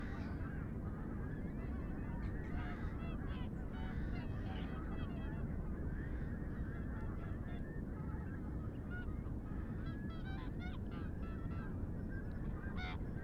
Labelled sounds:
Whooper Swan (Cygnus cygnus)
- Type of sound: call, flight call, wing beats
- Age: adult
- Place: Budle Bay, Northumberland, England, United Kingdom
- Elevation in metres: 0
- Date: 2019-11-06 07:25
- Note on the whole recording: Whooper swan call ... not filtered ... parabolic ... background noise